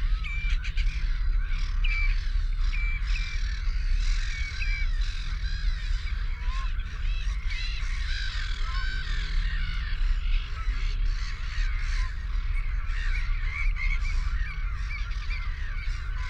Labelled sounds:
Black-headed Gull (Chroicocephalus ridibundus)
- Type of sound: call